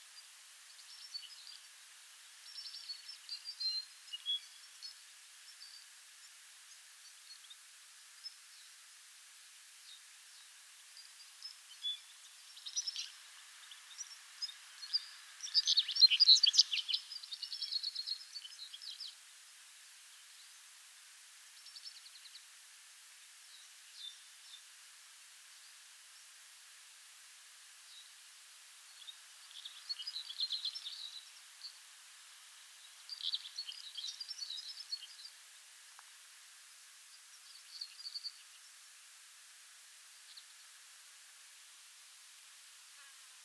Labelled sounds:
Lawrence's Goldfinch (Spinus lawrencei)